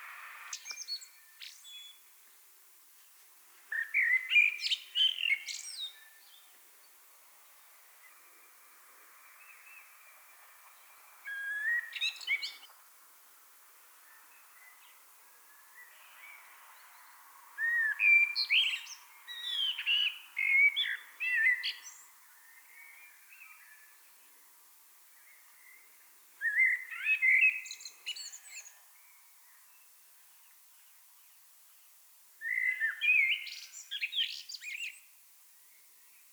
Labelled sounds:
Common Blackbird (Turdus merula)
- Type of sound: song